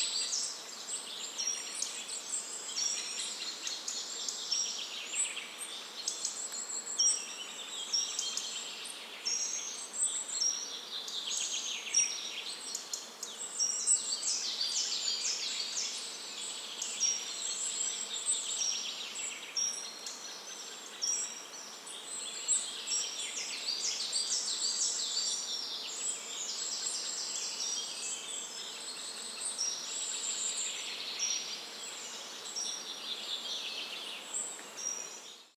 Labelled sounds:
Middle Spotted Woodpecker (Dendrocoptes medius)